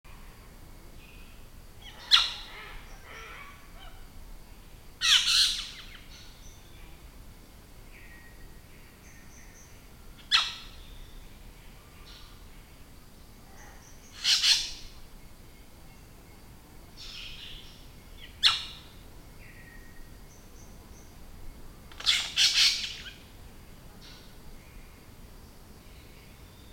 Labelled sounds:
Tooth-billed Bowerbird (Scenopoeetes dentirostris)
- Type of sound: song
- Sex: male
- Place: Paluma, Queensland, Australia
- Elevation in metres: 950
- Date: 2012-11-26 08:00
- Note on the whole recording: The recording has been filtered and amplified. The individual recorded is an adult male of unknown age in the rainforest at Paluma Range National Park